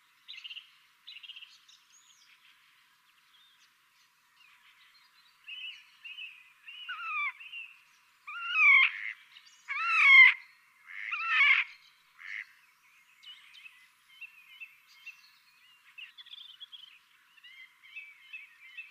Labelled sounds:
Horned Grebe (Podiceps auritus)
- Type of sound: song